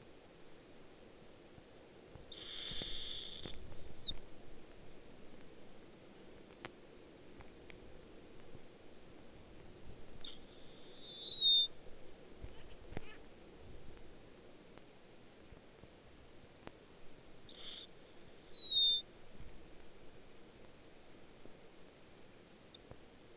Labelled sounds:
Snowy Owl (Bubo scandiacus)